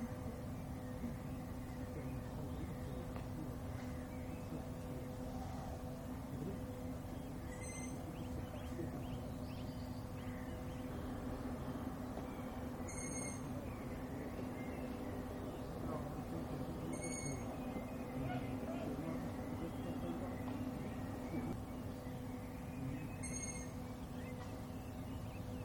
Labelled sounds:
Long-eared Owl (Asio otus)